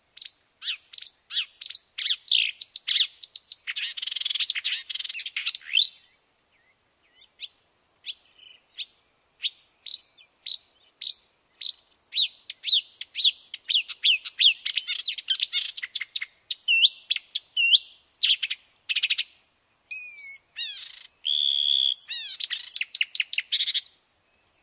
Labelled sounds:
Marsh Warbler (Acrocephalus palustris)